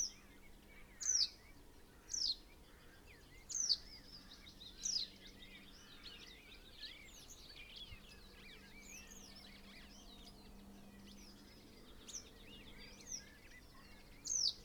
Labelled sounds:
Western Yellow Wagtail (Motacilla flava)